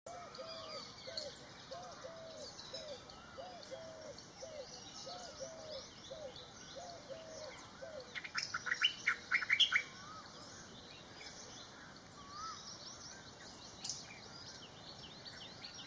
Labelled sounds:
White-browed Bulbul (Pycnonotus luteolus)
- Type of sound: call
- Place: Gandhinagar, Gandhinagar, Gujarat, India
- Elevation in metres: 80
- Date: 2019-05-19 07:30